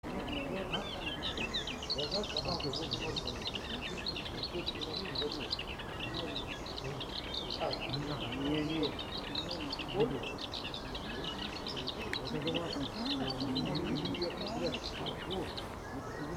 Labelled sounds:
Booted Warbler (Iduna caligata)
- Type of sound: song
- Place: Al'geshevo, Cheboksarskiy Rayon, Chuvashia, Russian Federation
- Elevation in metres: 150
- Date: 2020-05-28 10:00